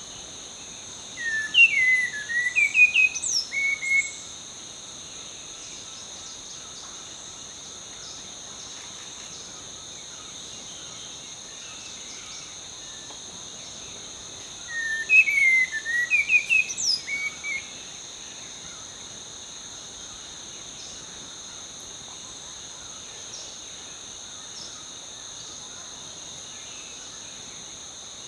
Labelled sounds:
Spot-winged Thrush (Geokichla spiloptera)
- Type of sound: song